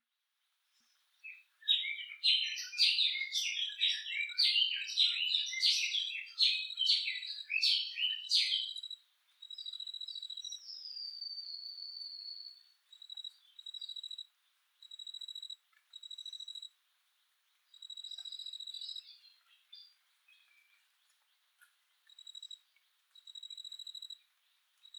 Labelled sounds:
Annam Limestone Babbler (Gypsophila annamensis)
- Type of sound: song
- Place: Pha Ngern valley and viewpoint, Vang Vieng, Vientiane Province, Laos
- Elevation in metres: 500
- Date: 2022-02-06 07:00
- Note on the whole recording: Three song bursts by small group